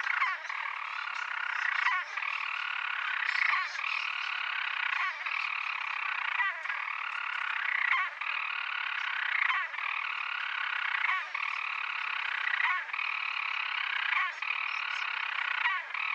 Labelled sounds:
European Storm Petrel (Hydrobates pelagicus)